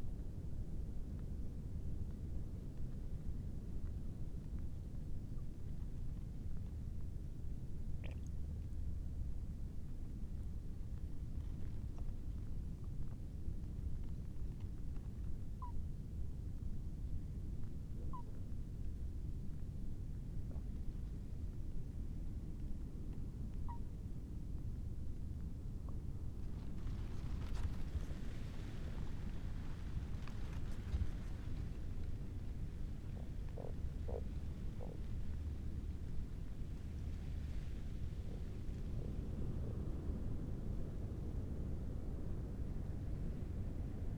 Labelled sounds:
Common Frog (Rana temporaria)
- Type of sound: advertisement call